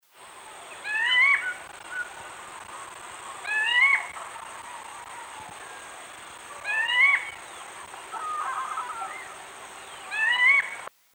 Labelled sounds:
Spectacled Thrush (Turdus nudigenis)
- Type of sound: call
- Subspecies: nudigenis
- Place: Finca La Pradera, Parroquia Remolinos, Municipio Puerto Lopez, Meta, Colombia
- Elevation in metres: 400
- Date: 2000-04-17 18:00